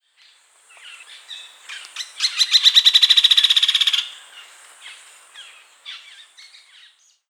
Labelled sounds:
Darjeeling Woodpecker (Dendrocopos darjellensis)
- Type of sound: song
- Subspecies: darjellensis
- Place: Pothana, Annapurna (near Dhampus), Kaski, Gandaki Province, Nepal
- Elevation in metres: 2000
- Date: 2023-10-28 08:08